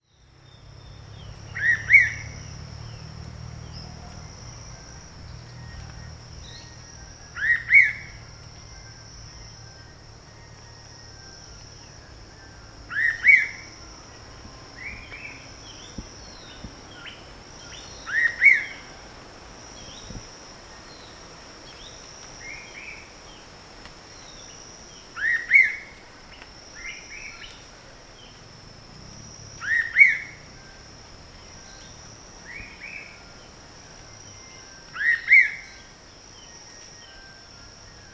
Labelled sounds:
Elegant Pitta (Pitta elegans)
- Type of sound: call
- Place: Puarlolo, Flores, Indonesia
- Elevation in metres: 500
- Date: 2017-07-13 12:30
- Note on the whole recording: Calling in response to playback. At least 3 birds in area; one seen calling from an elevated perch off track. Two cuts from same bird